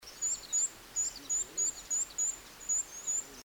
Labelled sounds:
Small Minivet (Pericrocotus cinnamomeus)
- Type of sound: call
- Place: PM India gir national park
- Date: 2011-10-18